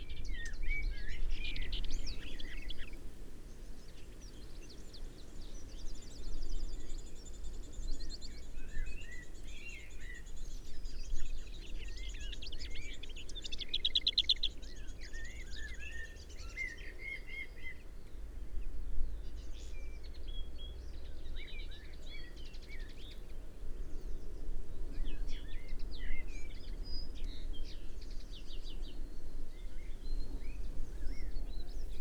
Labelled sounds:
Lesser Whitethroat (Curruca curruca)
- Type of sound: song
- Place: Ryedale District (near Helperthorpe), North Yorkshire, England, United Kingdom
- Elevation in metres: 80
- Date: 2023-05-04 07:24